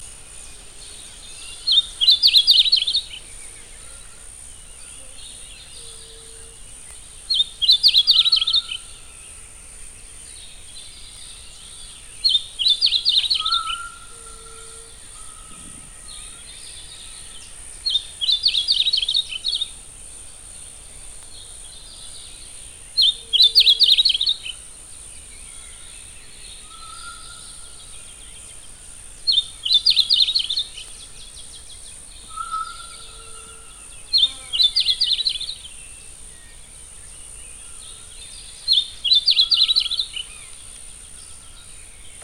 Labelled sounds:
Blue Bunting (Cyanocompsa parellina)
- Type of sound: song
- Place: La Pesca area, Tamaulipas, Mexico
- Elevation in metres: 0
- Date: 2000-06-10 07:00
- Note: ID certainty 100%. (Archiv. tape 105 side B track 15 seq. A)